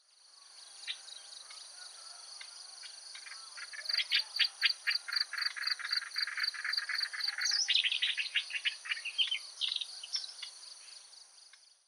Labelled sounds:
Streak-eared Bulbul (Pycnonotus conradi)
- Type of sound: call
- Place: Nong Khamsen wetland, Vientiane Prefecture, Laos
- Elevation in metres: 170
- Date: 2021-11-04 07:00